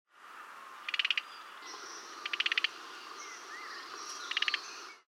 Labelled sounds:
Golden Bush Robin (Tarsiger chrysaeus)
- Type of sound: call
- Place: Eagle Nest, Lama camp area, Arrunachal Pradesh, India
- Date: 2018-04-03 16:00